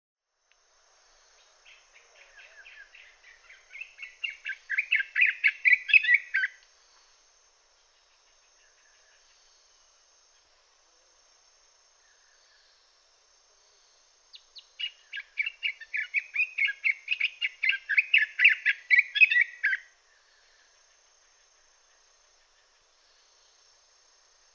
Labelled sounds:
Yellow-whiskered Greenbul (Eurillas latirostris)
- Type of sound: song
- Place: Semuliki National Park, Bundibugyo, Western Region, Uganda
- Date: 2022-06-21 10:00